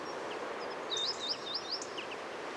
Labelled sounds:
European Robin (Erithacus rubecula)
- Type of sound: call, imitating Green Sandpiper, mimicry/imitation, song
- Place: Lège-Cap-Ferret, Gironde, Nouvelle-Aquitaine, France
- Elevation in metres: 10
- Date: 2019-10-27 08:00